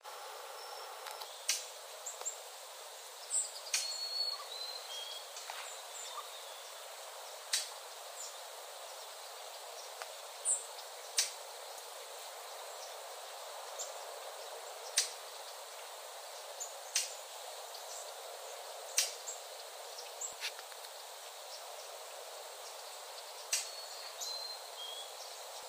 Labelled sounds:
Brown Thrasher (Toxostoma rufum)
- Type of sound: call
- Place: Higbee Beach, Cape May, New Jersey, United States
- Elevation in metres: 0
- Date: 2016-10-16 07:30